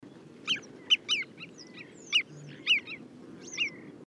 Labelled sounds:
Marsh Sandpiper (Tringa stagnatilis)
- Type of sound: call
- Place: Sarybay, Kazakhstan
- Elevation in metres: 88
- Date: 2011-05-11 09:10